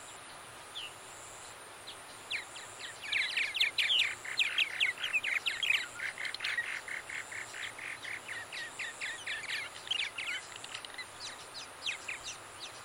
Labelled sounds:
Purple Martin (Progne subis)
- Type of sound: begging call, call
- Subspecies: subis
- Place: Savannah, Chatham, Georgia, United States
- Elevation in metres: 7
- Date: 2013-06-23 08:00
- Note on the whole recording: Interaction between nestlings and parent birds bringing food. Fledglings begged from the nest structure and parents fed them while on the wing or perching at the nest. Recording was amplified slightly